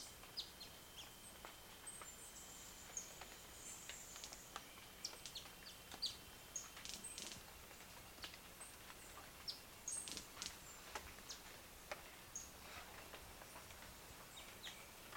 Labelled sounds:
Rufous-headed Pygmy Tyrant (Pseudotriccus ruficeps)